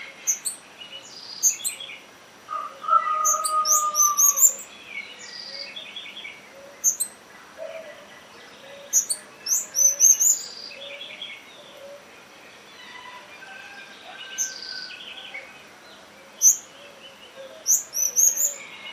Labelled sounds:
Crowned Slaty Flycatcher (Griseotyrannus aurantioatrocristatus)
- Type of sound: song